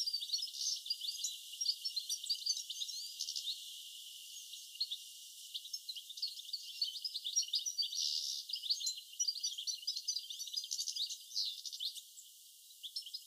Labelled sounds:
European Goldfinch (Carduelis carduelis)